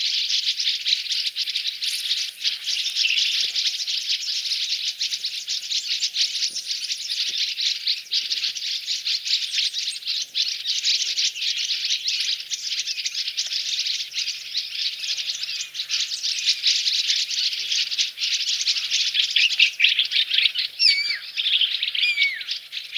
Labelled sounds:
Common Bulbul (Pycnonotus barbatus)